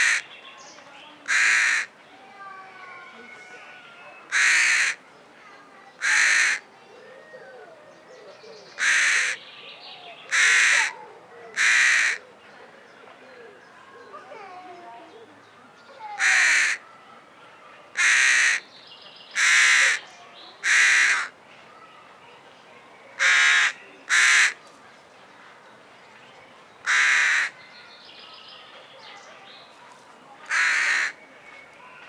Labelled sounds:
Carrion Crow (Corvus corone)
- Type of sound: begging call